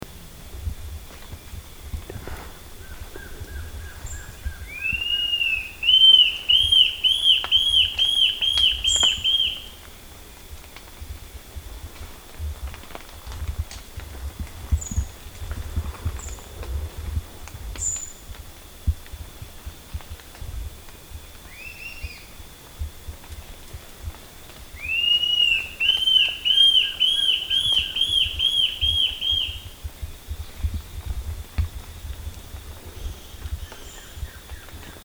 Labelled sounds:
Tufted Antshrike (Mackenziaena severa)
- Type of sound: song
- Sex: male
- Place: Sao Jose dos Campos, state of Sao Paulo, Brazil
- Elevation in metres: 700
- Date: 2022-06-19 07:00